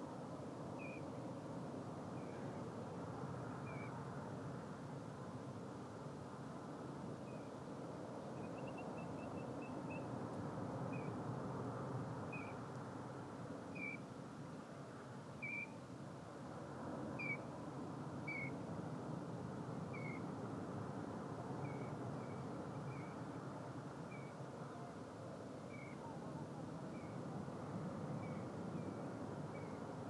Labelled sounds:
Eurasian Dotterel (Charadrius morinellus)
- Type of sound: nocturnal flight call